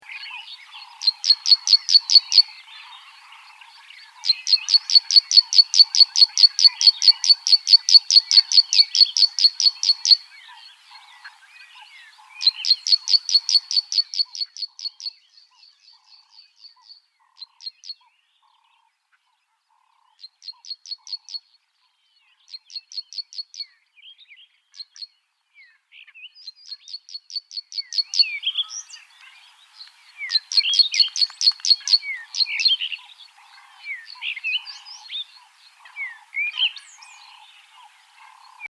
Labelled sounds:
Karoo Prinia (Prinia maculosa)
- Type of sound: call
- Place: De Hoop Nature Reserve, Overberg DC, Western Cape, South Africa
- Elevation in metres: 20
- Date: 2011-09-27 07:00
- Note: Bird seen calling perched on branches, and moving between perches, without playback. Habitat: campsite behind accommodation buildings, scattered trees, low shrubs interspersed with grass. Recording filtered to remove win noise